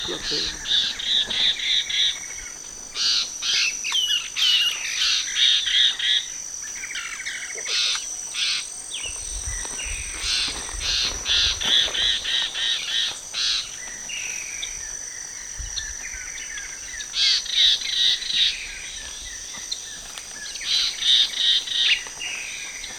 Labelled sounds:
Ashy-headed Greenlet (Hylophilus pectoralis)
- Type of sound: call, scolding
- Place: Palestina, Baures, Itenez, Beni Department, Bolivia
- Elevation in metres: 170
- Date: 2020-11-10 07:26
- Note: very unusual to see Ashy Greenlet very low, about 1m above the ground, in a scrub. We did not use playback